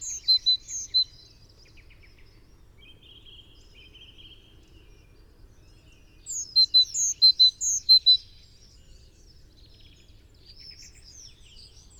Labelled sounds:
Great Tit (Parus major)
- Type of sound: song